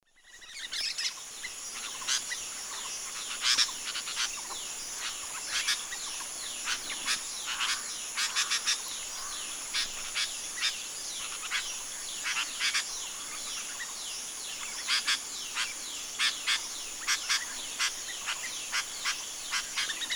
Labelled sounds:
Sooty-headed Bulbul (Pycnonotus aurigaster)
- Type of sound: call, song
- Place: HQ & Campground, Phu Suan Sai (Na Haeo) National Park, Thailand
- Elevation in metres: 1000
- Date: 2014-07-04 18:15
- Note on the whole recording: Birds had yellow vents